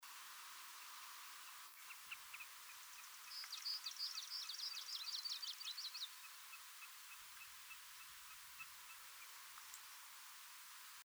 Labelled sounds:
Wilson's Snipe (Gallinago delicata)
- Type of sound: call
- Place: Houghton Lake WRA--Boardwalk, Roscommon County, Michigan, United States
- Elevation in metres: 340
- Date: 2016-06-23 09:00